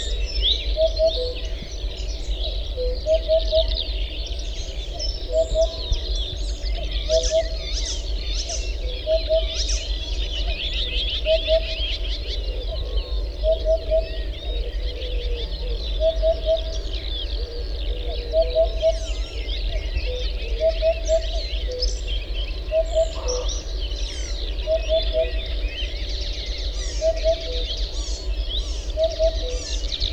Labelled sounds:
Eurasian Hoopoe (Upupa epops)
- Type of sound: song